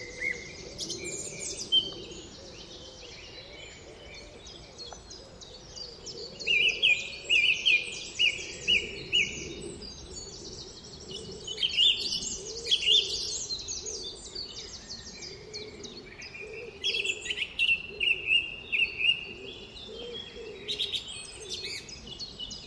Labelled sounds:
Song Thrush (Turdus philomelos)
- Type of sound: song